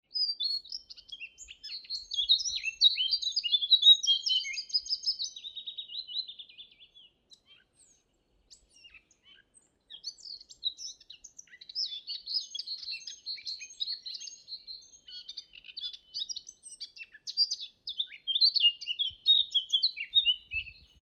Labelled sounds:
Eurasian Blackcap (Sylvia atricapilla)
- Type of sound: song
- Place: Gmina Wolbórz, opoczyński, województwo łódzkie, Poland
- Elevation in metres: 170
- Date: 2016-04-24 07:30
- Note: Is it Linaria cannabina?